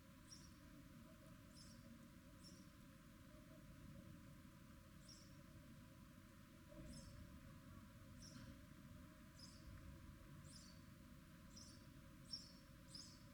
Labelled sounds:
House Sparrow (Passer domesticus)